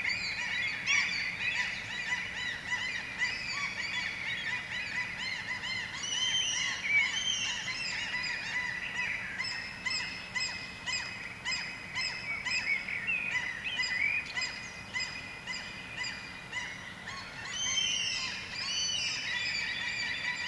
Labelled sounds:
Common Gull (Larus canus)